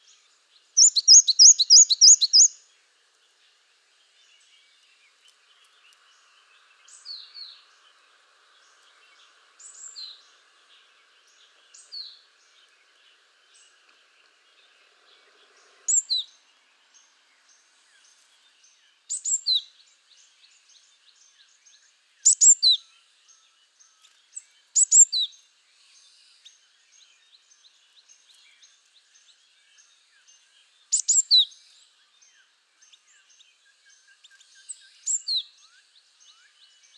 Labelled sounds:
Japanese Tit (Parus minor)